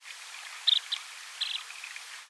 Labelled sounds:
Temminck's Stint (Calidris temminckii)
- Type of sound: call
- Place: Arrondissement de Narbonne (near Gruissan), Aude, Occitanie, France
- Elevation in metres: 0
- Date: 2021-08-01 21:30